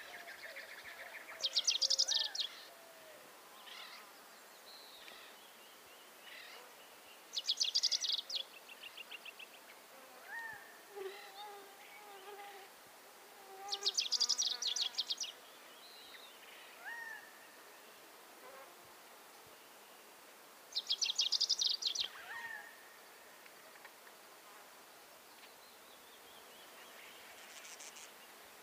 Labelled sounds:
Rufous-crowned Sparrow (Aimophila ruficeps)
- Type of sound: song